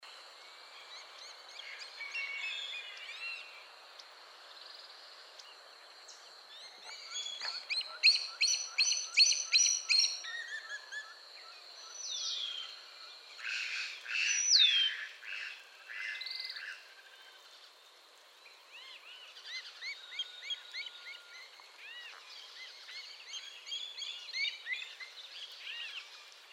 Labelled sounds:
Common Black Hawk (Buteogallus anthracinus)
- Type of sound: call
- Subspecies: anthracinus
- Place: nr Puerto Arista, Chiapas, Mexico
- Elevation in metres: 10
- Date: 2015-03-30 07:28